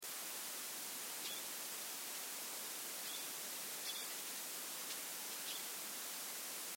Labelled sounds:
Eurasian Siskin (Spinus spinus)
- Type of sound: call
- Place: Kobbeduinen, Schiermonnikoog, Netherlands
- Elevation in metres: 0
- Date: 2010-09-28